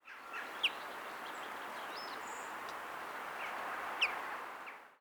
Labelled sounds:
Common Chaffinch (Fringilla coelebs)
- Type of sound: call
- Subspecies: coelebs
- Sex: female
- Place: Cordes-sur-Ciel, Tarn, Occitanie, France
- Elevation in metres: 220
- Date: 2017-02-20 08:10
- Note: Flight call emitted by a perched female. High-pass filtered (1000Hz, 6dB)